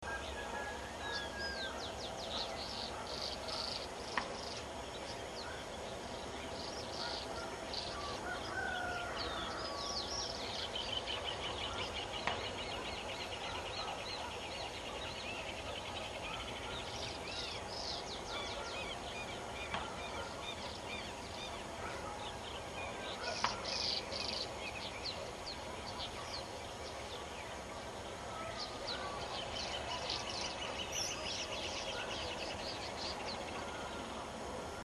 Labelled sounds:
White-rumped Swallow (Tachycineta leucorrhoa)
- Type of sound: call
- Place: Minas, Uruguay
- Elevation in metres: 00
- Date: 2006-10-21 7:20